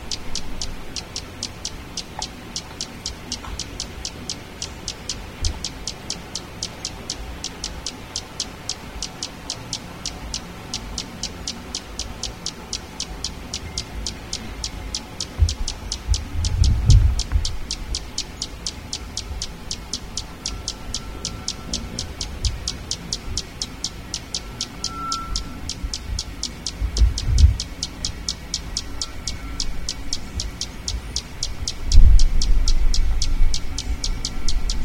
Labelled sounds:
Steely-vented Hummingbird (Saucerottia saucerottei)
- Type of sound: song